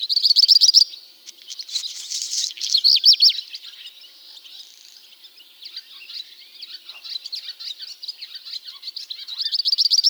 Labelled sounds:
Black Redstart (Phoenicurus ochruros)
- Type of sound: song